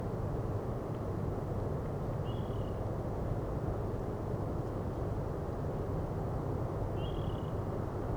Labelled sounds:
Water Rail (Rallus aquaticus)
- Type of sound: nocturnal flight call
- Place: Saint-Junien, Haute-Vienne, Nouvelle-Aquitaine, France
- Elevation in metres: 220
- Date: 2022-04-10 01:33